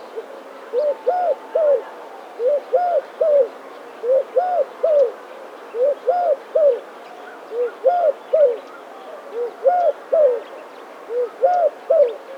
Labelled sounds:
Burmese Collared Dove (Streptopelia xanthocycla)
- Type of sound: song